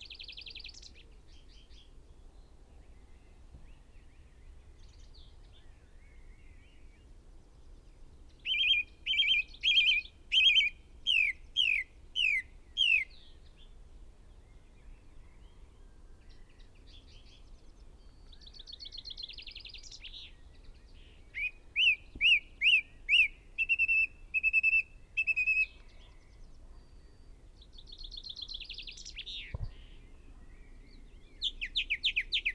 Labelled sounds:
Song Thrush (Turdus philomelos)
- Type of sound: song